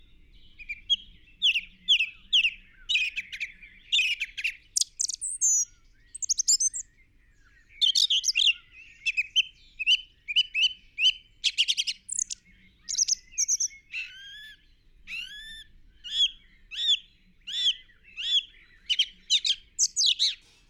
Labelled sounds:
Song Thrush (Turdus philomelos)
- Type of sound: song
- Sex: male
- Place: Ryedale District (near Helperthorpe), North Yorkshire, England, United Kingdom
- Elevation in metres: 80
- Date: 2009-04-05